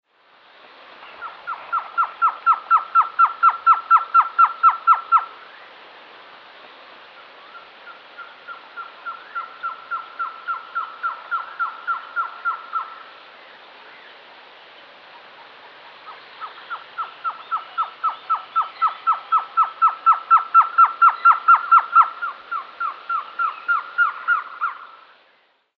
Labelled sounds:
Blue-crowned Trogon (Trogon curucui)
- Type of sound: song
- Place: Acambuco, Tartagal, Salta, Argentina
- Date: 2005-01-10